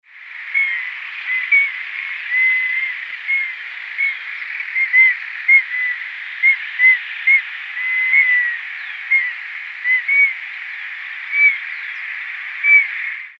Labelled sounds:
Great Grebe (Podiceps major)
- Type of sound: song
- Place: Tranque Leyda, San Antonio, V Region, Chile
- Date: 2006-09-23